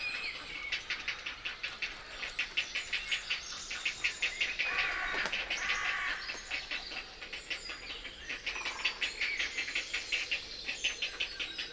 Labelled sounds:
Grey Heron (Ardea cinerea)